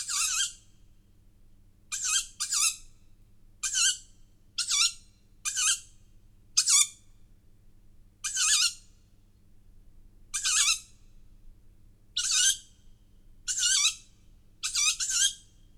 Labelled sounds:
Tawny Owl (Strix aluco)
- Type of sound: call